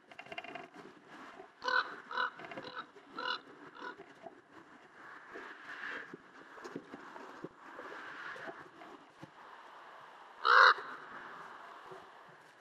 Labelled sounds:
Northern Raven (Corvus corax)